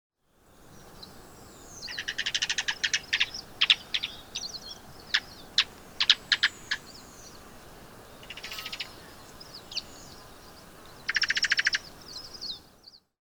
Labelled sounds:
Tibetan Blackbird (Turdus maximus)
- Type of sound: call
- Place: Lokat Bangus (Little Bangus Valley), Jammu and Kashmir, India
- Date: 2019-06-28 5:58